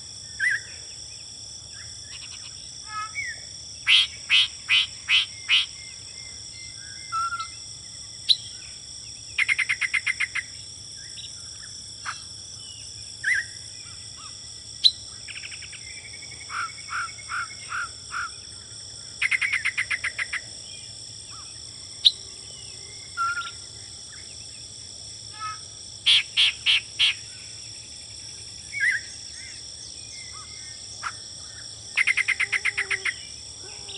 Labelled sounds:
Yellow-breasted Chat (Icteria virens)
- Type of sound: song